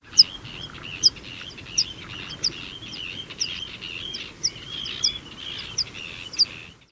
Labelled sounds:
European Rock Pipit (Anthus petrosus)
- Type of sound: alarm call
- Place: Uusikaupunki, Southwest Finland, Finland
- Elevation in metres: 10
- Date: 2011-06-17 07:00